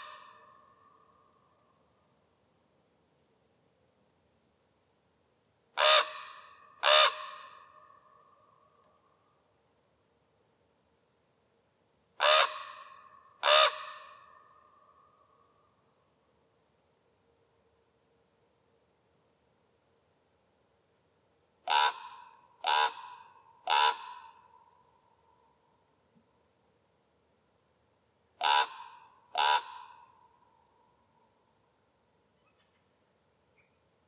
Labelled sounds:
Northern Raven (Corvus corax)
- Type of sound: call